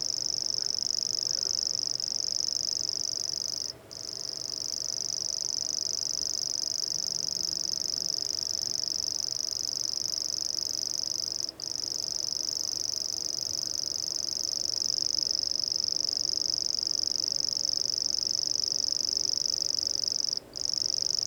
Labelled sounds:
Common Grasshopper Warbler (Locustella naevia)
- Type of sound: song